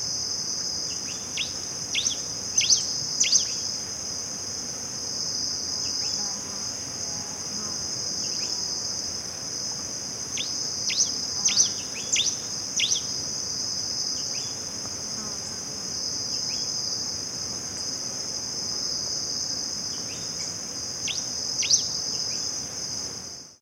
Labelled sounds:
Red Pileated Finch (Coryphospingus cucullatus)
- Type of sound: song